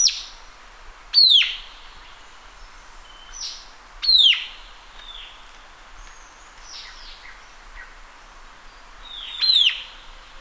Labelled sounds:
White-capped Tanager (Sericossypha albocristata)
- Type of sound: call